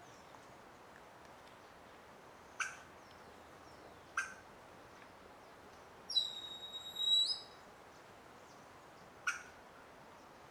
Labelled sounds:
Red-bellied Grackle (Hypopyrrhus pyrohypogaster)
- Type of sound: song